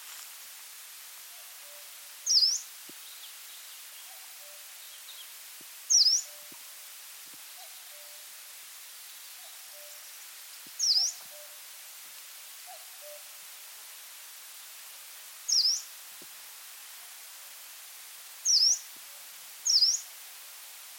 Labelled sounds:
Yellow-browed Warbler (Phylloscopus inornatus)
- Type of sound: call